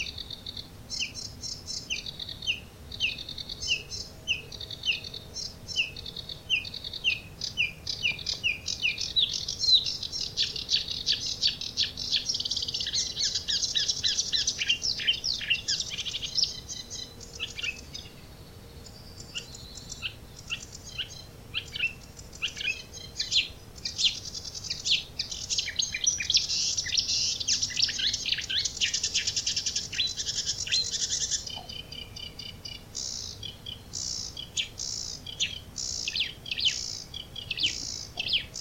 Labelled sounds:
Marsh Warbler (Acrocephalus palustris)
- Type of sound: song